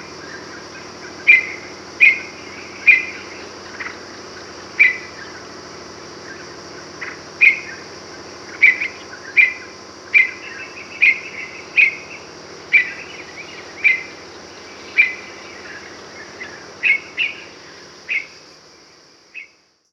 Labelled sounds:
Yellow-vented Bulbul (Pycnonotus goiavier)
- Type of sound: call